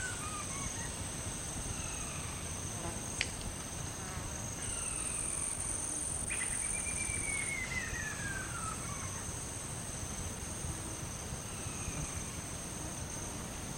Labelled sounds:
Amazonian Barred Woodcreeper (Dendrocolaptes certhia)
- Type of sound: improvisational singing